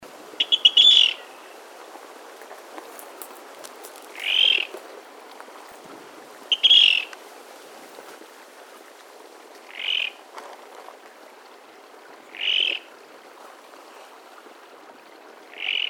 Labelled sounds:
Virginia Rail (Rallus limicola)
- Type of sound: call
- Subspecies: limicola
- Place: Cottonwood Canyon, Comanche Grasslands, Baca County, Colorado, United States
- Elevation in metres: 1375
- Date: 2011-04-16 14:25
- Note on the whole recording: Response to playback from a bird in a small patch of Typhus along a creek in canyon. Had been calling similarly naturally. Would not approach in response to playback